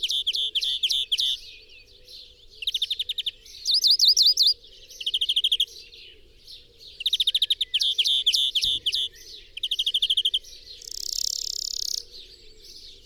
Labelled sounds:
European Greenfinch (Chloris chloris)
- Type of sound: call